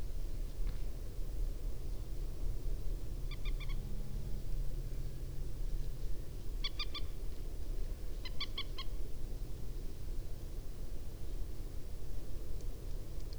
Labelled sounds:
Common Moorhen (Gallinula chloropus)
- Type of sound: call
- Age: adult
- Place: Tacumshin Lake (East End), County Wexford, Ireland
- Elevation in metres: 0
- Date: 2024-04-28 03:00